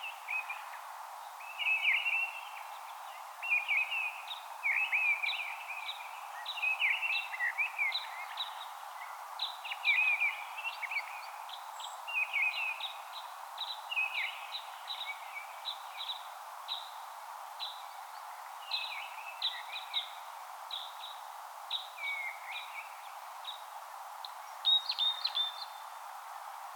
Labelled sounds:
Mistle Thrush (Turdus viscivorus)
- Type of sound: song